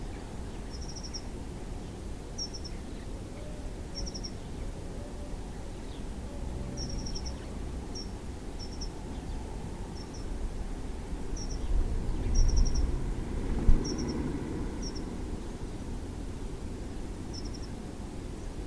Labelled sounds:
Dunnock (Prunella modularis)
- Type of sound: call
- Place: Roosendaal, Roosendaal, Noord-Brabant, Netherlands
- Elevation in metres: 10
- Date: 2021-10-31 09:20